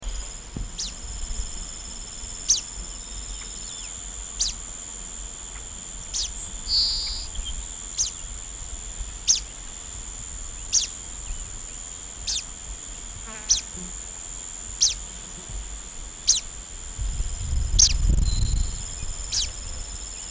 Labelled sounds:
Pale-breasted Spinetail (Synallaxis albescens)
- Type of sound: call
- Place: Aguara Nu, Paraguay
- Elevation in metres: 440
- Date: 1997-12-03
- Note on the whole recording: Previously published on AVoCet as AV8148. Certainty: 100%. ID determined by: not specifically indicated; recordist normally sees birds recorded and indicates if any question; matches e.g. XC 2645. alarm